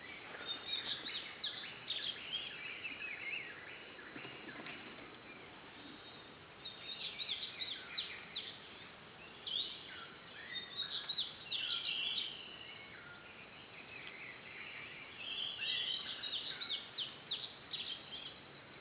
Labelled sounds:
Yellow-bellied Seedeater (Sporophila nigricollis)
- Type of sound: song
- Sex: male
- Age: juvenile
- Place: Taquaral de Goiás, Taquaral de Goiás, Goiás, Brazil
- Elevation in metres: 750
- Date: 2022-12-19 7:00
- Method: in the hand